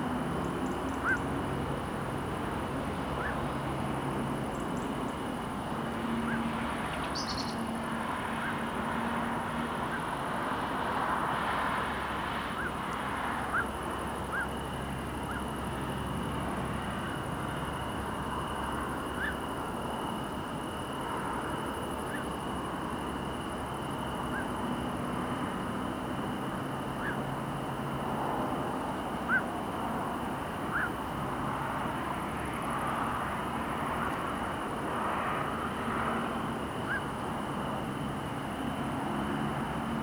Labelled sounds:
Black-crowned Night Heron (Nycticorax nycticorax)
- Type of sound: nocturnal flight call
- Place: Site de suivi de la migration des rapaces du défilé de l'Écluse (near Chevrier), Haute-Savoie, Auvergne-Rhône-Alpes, France
- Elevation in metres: 420
- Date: 2023-09-03 20:44